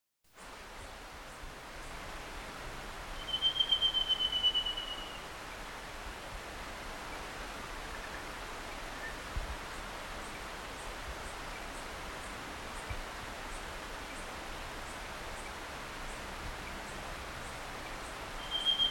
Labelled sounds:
Slaty-crowned Antpitta (Grallaricula nana)
- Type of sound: song
- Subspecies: nana
- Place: Finca La Selva (Quebrada San Jose), sobre Toche, Cajamarca, Tolima, Colombia
- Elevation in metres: 2742
- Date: 1998-08-18 17:30